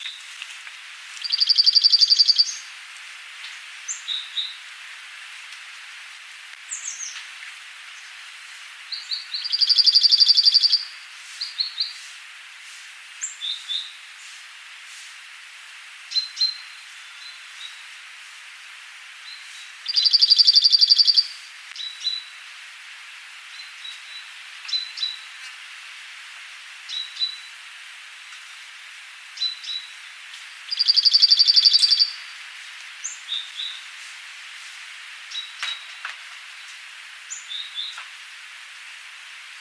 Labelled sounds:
Great Tit (Parus major)
- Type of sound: call
- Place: Algajola, Haute-Corse, Corse, France
- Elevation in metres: 20
- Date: 2018-10-06 11:00